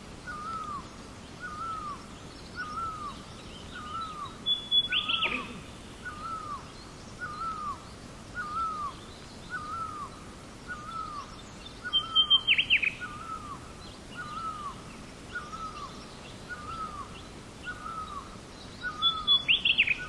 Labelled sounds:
Great Barbet (Psilopogon virens)